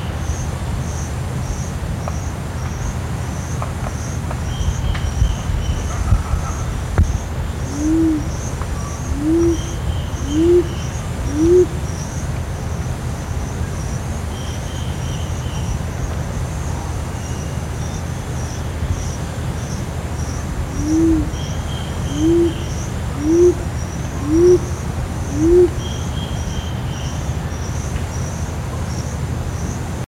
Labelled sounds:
Superb Fruit Dove (Ptilinopus superbus)
- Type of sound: song